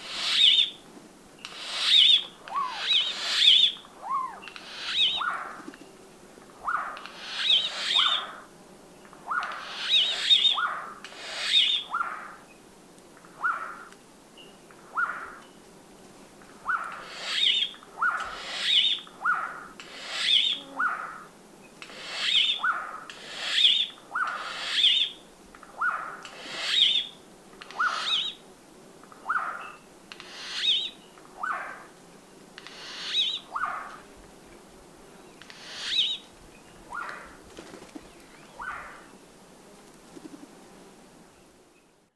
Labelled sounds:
Turquoise Jay (Cyanolyca turcosa)
- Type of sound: call